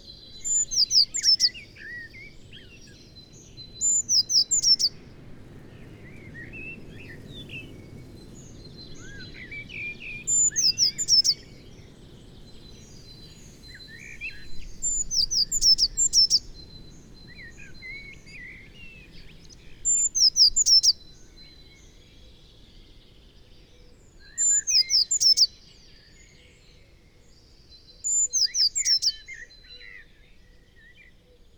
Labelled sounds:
Eurasian Blue Tit (Cyanistes caeruleus)
- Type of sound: song